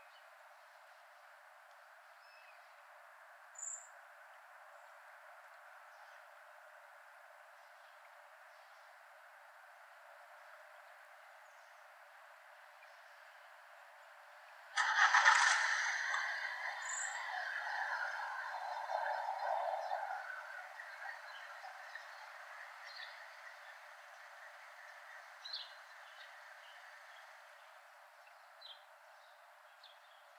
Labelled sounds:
Common Blackbird (Turdus merula)
- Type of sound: call